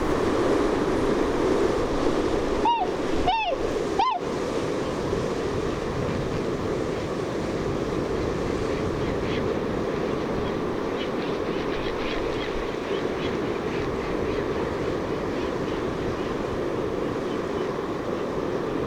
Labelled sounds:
Tundra Swan (Cygnus columbianus)
- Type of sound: nocturnal flight call
- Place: Tjele, Viborg Municipality, Central Denmark Region, Denmark
- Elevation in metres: 10
- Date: 2022-11-17 02:30
- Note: Some disturbing wind on the recording, but still clear calls